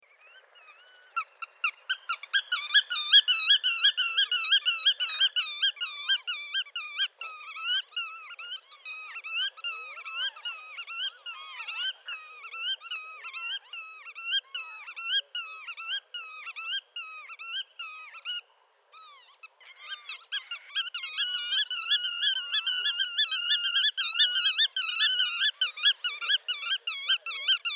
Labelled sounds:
Black-tailed Godwit (Limosa limosa)
- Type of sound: flight call
- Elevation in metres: 100
- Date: 2009-06-19 12:16
- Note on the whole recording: Excuse me for the lame 'location', but like this I can make the locations more clear!